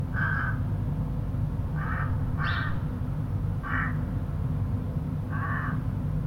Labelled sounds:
Rook (Corvus frugilegus)
- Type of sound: flight call
- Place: Troyes, Aube, Grand Est, France
- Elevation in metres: 120
- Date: 2018-11-01 07:30